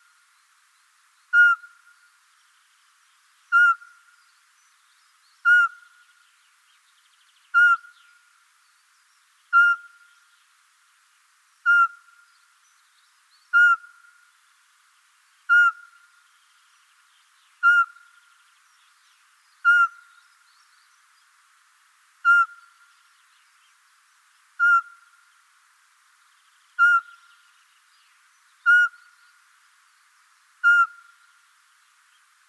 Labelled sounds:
Eurasian Pygmy Owl (Glaucidium passerinum)
- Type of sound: song